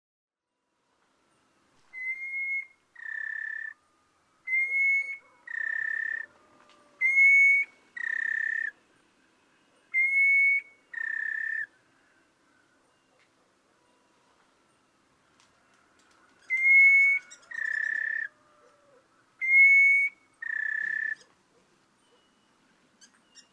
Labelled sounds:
Muisca Antpitta (Grallaria rufula)
- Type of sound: call
- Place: Parque Nacional Natural Chingaza, Cundinamarca, Colombia
- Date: 2021-11-25 06:30